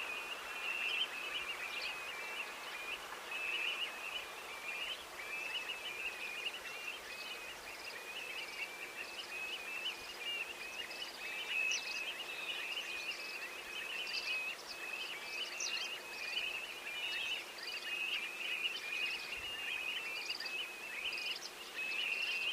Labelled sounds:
Common Ringed Plover (Charadrius hiaticula)